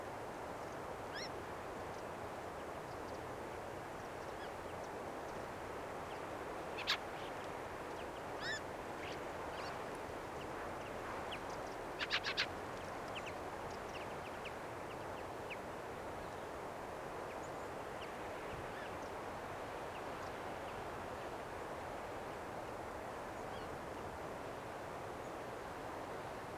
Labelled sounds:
Fieldfare (Turdus pilaris)
- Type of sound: flight call
- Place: Armorique Natural Regional Park (near Ouessant), Finistère, Bretagne, France
- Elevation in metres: 30
- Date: 2018-10-31 09:00